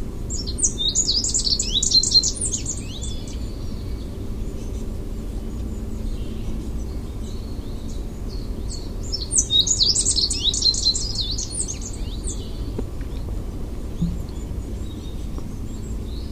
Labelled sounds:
Rock Bunting (Emberiza cia)
- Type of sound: song